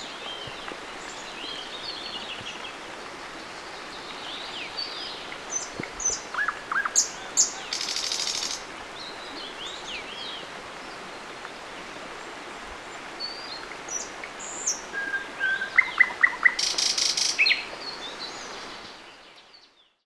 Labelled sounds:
Thrush Nightingale (Luscinia luscinia)
- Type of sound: song